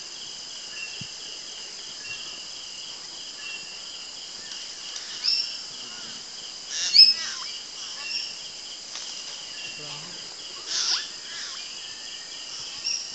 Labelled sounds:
Southern Hill Myna (Gracula indica)
- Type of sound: call